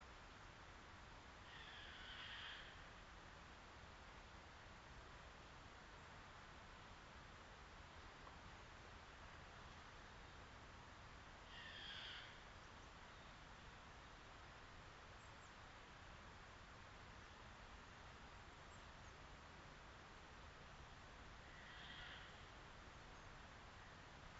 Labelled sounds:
Eurasian Jay (Garrulus glandarius)
- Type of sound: call
- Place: Urzhumskoye lesnichestvo, Zvenigovsky District, Mari El Republic, Russian Federation
- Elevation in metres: 70
- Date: 2013-08-24 09:30